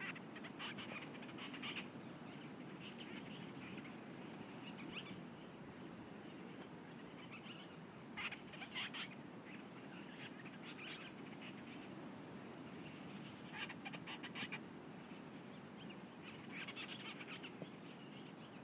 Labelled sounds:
Band-rumped Storm Petrel (Hydrobates castro)
- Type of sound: call